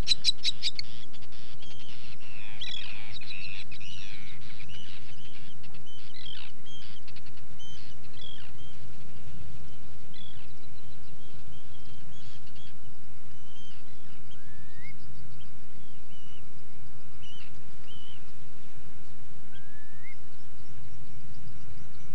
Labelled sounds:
Arctic Tern (Sterna paradisaea)
- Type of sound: flight call